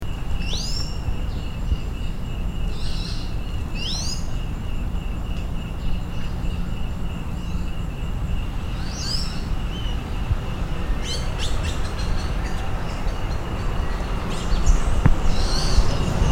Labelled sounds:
Blue-grey Tanager (Thraupis episcopus)
- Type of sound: call
- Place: Manaus, Amazonas, Brazil
- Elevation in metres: 50
- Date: 2011-10-25 09:00